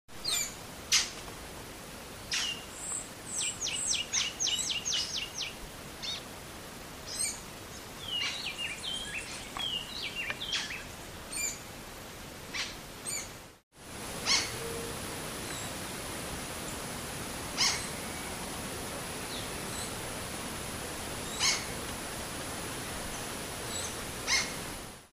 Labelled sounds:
Black-headed Saltator (Saltator atriceps)
- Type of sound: call
- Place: Lamanai Outpost Lodge, Belize
- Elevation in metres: 20
- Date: 2011-03-27